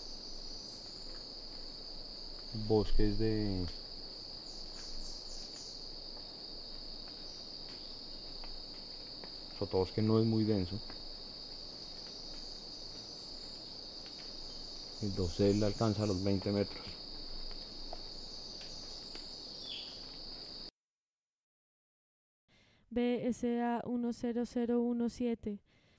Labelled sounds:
Gorgeted Wood Quail (Odontophorus strophium)
- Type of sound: song